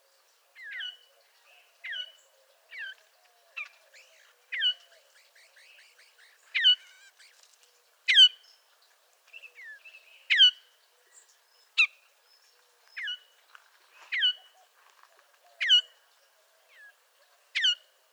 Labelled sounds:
Bullock's Oriole (Icterus bullockii)
- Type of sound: call